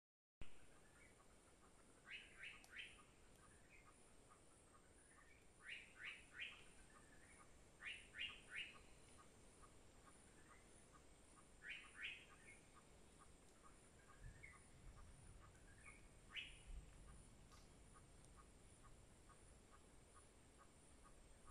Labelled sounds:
Finsch's Rufous Thrush (Stizorhina finschi)
- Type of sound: call
- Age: adult
- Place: Tjeh, Wedjah, Sinoe, Liberia
- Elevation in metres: 110
- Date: 2022-04-28 13:34